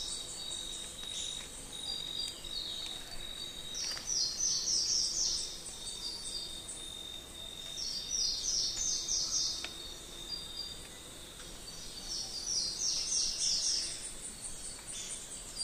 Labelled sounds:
Slate-throated Whitestart (Myioborus miniatus)
- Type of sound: song